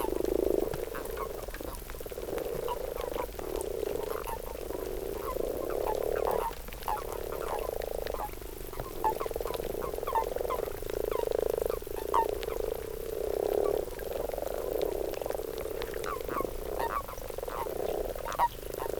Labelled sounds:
Common Frog (Rana temporaria)
- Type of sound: advertisement call